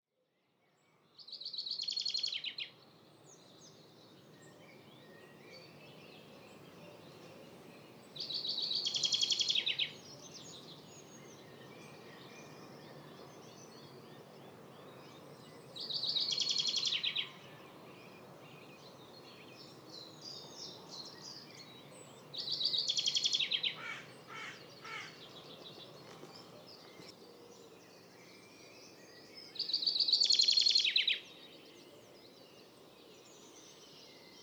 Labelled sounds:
Common Chaffinch (Fringilla coelebs)
- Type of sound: song
- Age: adult
- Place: Arrondissement de Vannes (near Peillac), Morbihan, Brittany, La Garlaie du Plessis, France
- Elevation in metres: 10
- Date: 2024-03-30 07:45